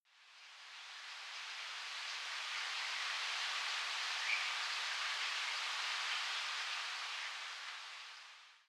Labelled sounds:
European Nightjar (Caprimulgus europaeus)
- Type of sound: call, flight call
- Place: Arnhem, Arnhem, Gelderland, Netherlands
- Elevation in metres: 10
- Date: 2018-09-29 03:16
- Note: late migrant over unsuitable habitat, not a local bird